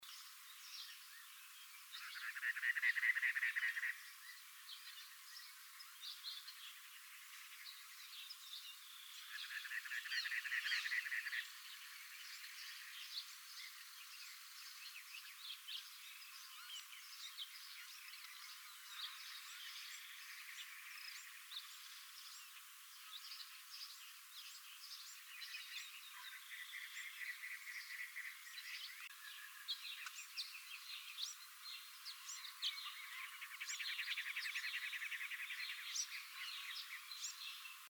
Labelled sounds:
Cactus Wren (Campylorhynchus brunneicapillus)
- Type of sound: song
- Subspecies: bryanti
- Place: Mexico San Telmo, Baja California, Mexico
- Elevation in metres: 100
- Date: 2006-05-08